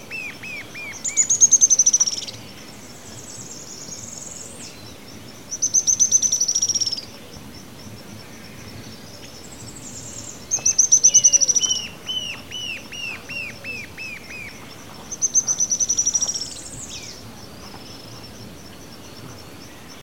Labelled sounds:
Narrow-billed Woodcreeper (Lepidocolaptes angustirostris)
- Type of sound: song